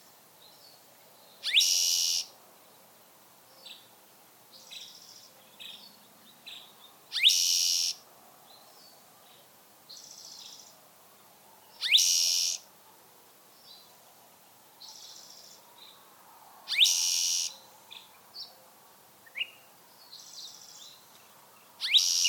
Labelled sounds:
Spotted Towhee (Pipilo maculatus)
- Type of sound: song
- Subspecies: falcinellus
- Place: Babel Slough, Yolo County, California, United States
- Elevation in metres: 10
- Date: 2020-05-25 07:30
- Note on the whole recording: song with high-pitched harmonic note at start